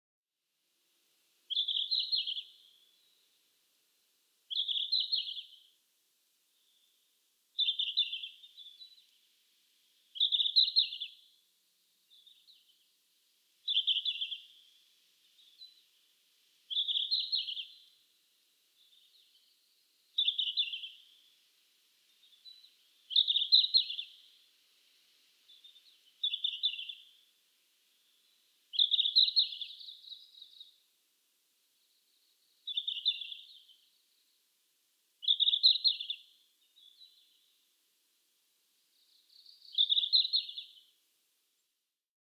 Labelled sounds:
Red-flanked Bluetail (Tarsiger cyanurus)
- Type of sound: song
- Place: Mount Fuji north side, Japan
- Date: 2015-05-19 17:00